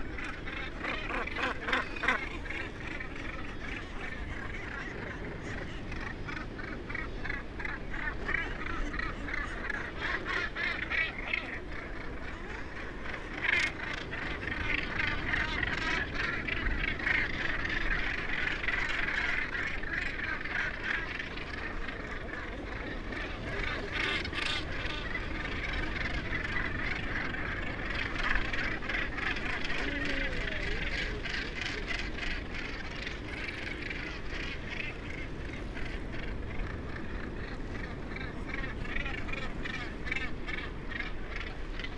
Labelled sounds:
Northern Gannet (Morus bassanus)